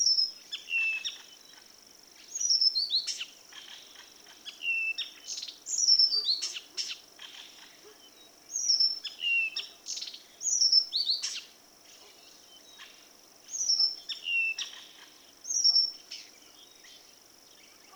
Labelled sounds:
Blyth's Reed Warbler (Acrocephalus dumetorum)